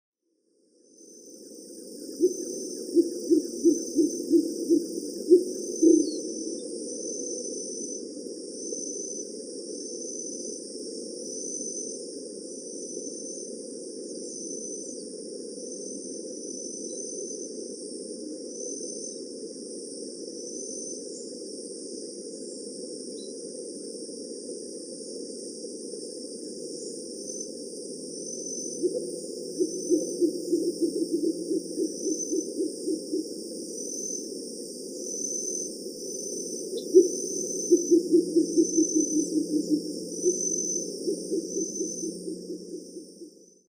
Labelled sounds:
Barking Imperial Pigeon (Ducula latrans)
- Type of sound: song
- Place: Pipeline track, Colo y Suva, Viti Levu, Fiji
- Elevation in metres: 200
- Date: 2012-06-23 15:52